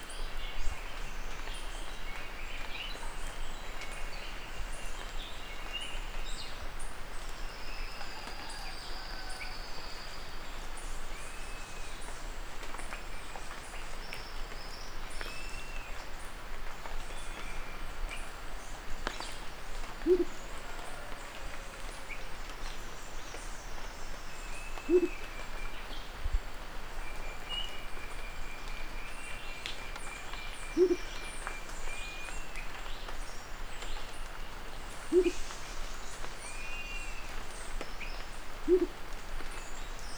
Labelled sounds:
Rufous Motmot (Baryphthengus martii)
- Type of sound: song